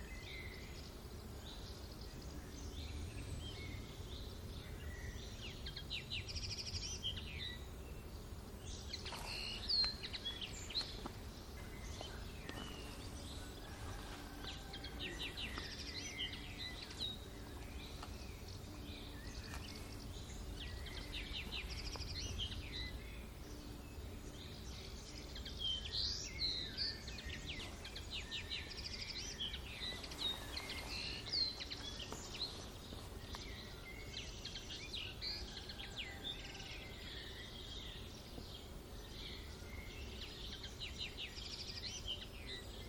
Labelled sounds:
Common Linnet (Linaria cannabina)